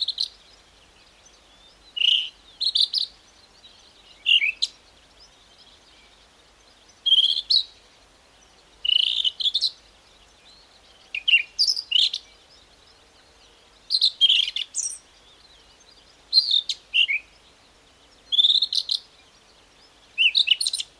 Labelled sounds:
Rufous-tailed Scrub Robin (Cercotrichas galactotes)
- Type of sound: song